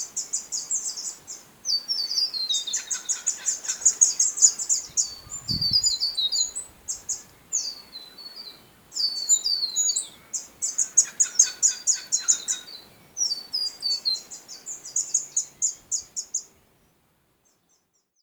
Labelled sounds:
Scarlet Myzomela (Myzomela sanguinolenta)